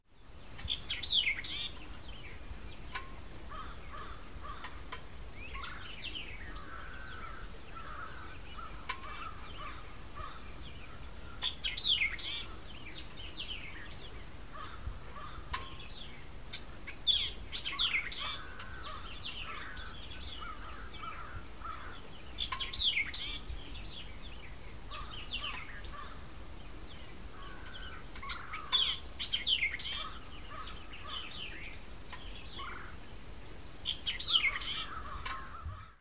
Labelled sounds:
White-eyed Vireo (Vireo griseus)
- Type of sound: song
- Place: Pouratis Pond, Everglades National Park, Miami-Dade Co., Florida, United States
- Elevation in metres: 0
- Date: 2016-04-28 06:33
- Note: All lake edge in willows